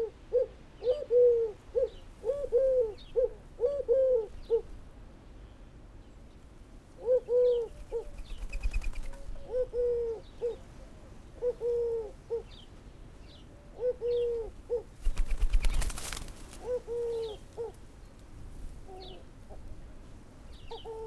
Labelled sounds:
Eurasian Collared Dove (Streptopelia decaocto)